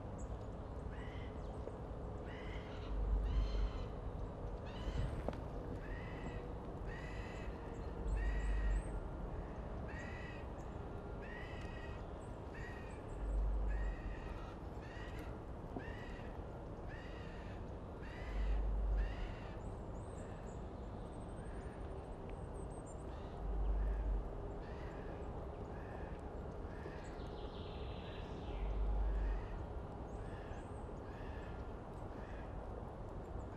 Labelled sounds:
Eurasian Jay (Garrulus glandarius)
- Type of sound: alarm call
- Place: Davydiv, Pustomytivs'kyi district, L'vivs'ka oblast, Ukraine
- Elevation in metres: 340
- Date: 2021-04-13 13:30